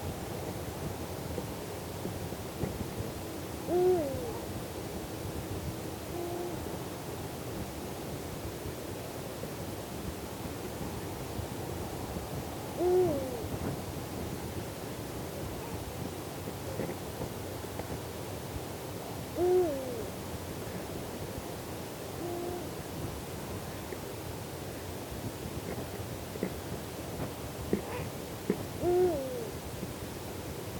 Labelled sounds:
Eurasian Eagle-Owl (Bubo bubo)
- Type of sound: song